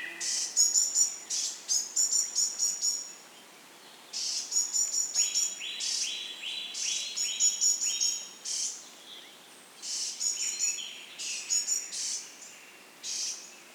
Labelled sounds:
Coal Tit (Periparus ater)
- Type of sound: call